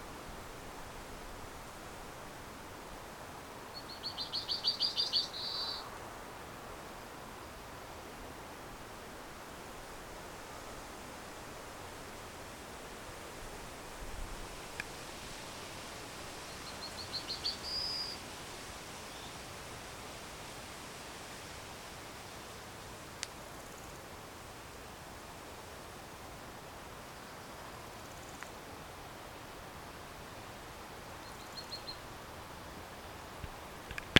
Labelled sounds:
Yellowhammer (Emberiza citrinella)